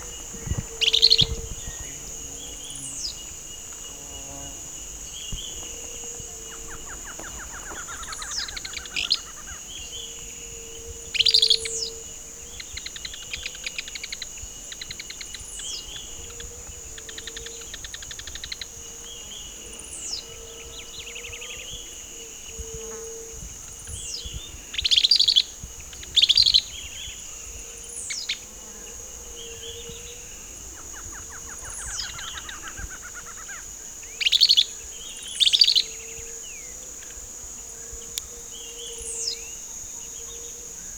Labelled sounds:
Tawny-crowned Pygmy Tyrant (Euscarthmus meloryphus)
- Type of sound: song
- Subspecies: fulviceps
- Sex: female, male
- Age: adult
- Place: Quebrada Upaquihua (Tarapoto) San Martin, Peru
- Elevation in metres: 420
- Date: 2022-11-08 06:30